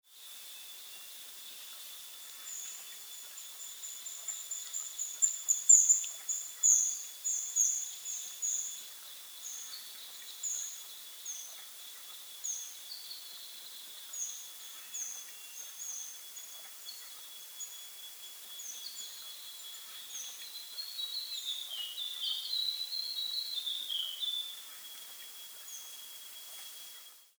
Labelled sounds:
African Dwarf Kingfisher (Ispidina lecontei)
- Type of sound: call, flight call
- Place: Budongo Forest, Uganda
- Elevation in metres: 1100
- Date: 2015-03-13 09:48
- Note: Same individual as in XC290425. Habitat: secondary evergreen forest